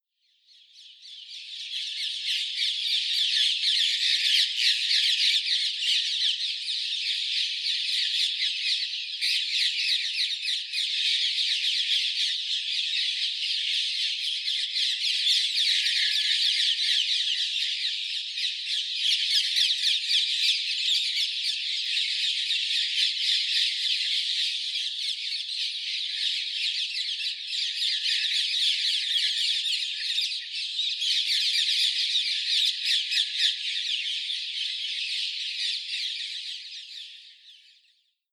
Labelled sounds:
Rose-ringed Parakeet (Psittacula krameri)
- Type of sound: call, flight call
- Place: KÖ, Düsseldorf, Nordrhein-Westfalen, Germany
- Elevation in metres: 50
- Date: 2014-12-30 16:41
- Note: About 100 parakeets flew over the KÖ